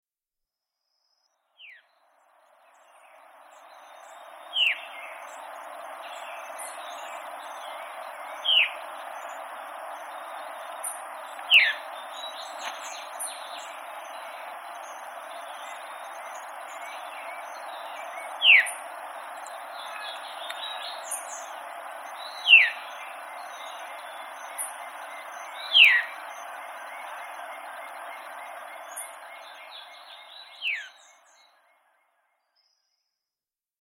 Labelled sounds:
Veery (Catharus fuscescens)
- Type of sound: call
- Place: RPPN Vale das Araras - Cavalcante, GO, Brazil
- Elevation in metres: 800
- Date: 2010-12-10 07:00